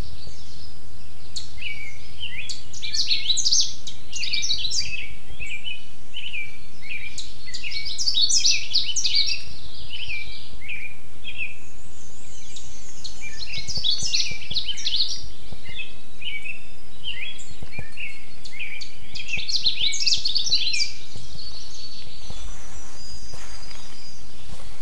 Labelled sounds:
Canada Warbler (Cardellina canadensis)